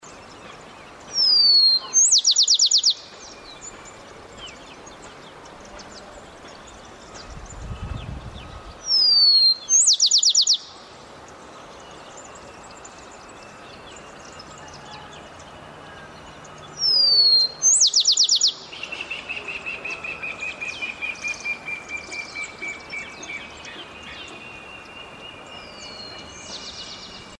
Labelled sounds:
Rufous-collared Sparrow (Zonotrichia capensis)
- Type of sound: song
- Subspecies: costaricensis
- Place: Parque Universitario [PUEAR], Universidad Nacional de Loja (Loja), Ecuador
- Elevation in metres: 2270
- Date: 2012-05-12 08:00